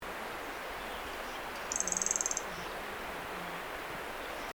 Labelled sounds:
Blue-fronted Redstart (Phoenicurus frontalis)
- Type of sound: song
- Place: Lama Camp, Arunachal Pradesh, India
- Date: 2009-02-13